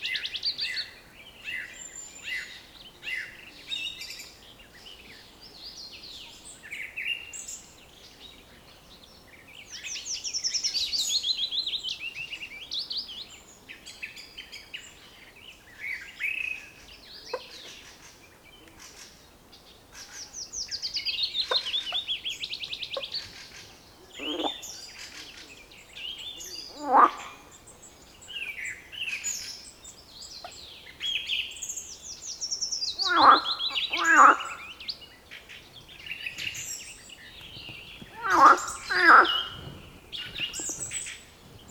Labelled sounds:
Song Thrush (Turdus philomelos)
- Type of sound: song